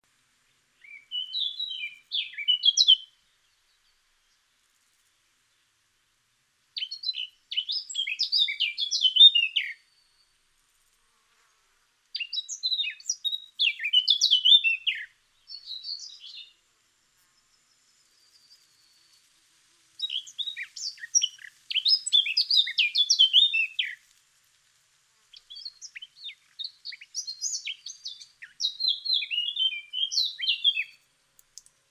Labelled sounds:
Eurasian Blackcap (Sylvia atricapilla)
- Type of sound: song
- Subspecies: atricapilla
- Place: Sejny, sejneński, podlaskie, Poland
- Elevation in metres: 130
- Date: 2016-06-29 12:00